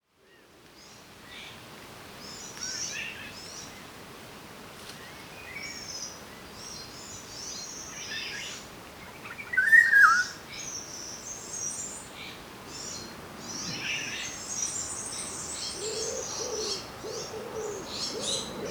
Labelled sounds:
Eurasian Golden Oriole (Oriolus oriolus)
- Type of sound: call, song
- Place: Ribeira da Assêca - Ponte São Domingos, Tavira, Faro, Portugal
- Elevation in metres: 10
- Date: 2020-07-21 08:44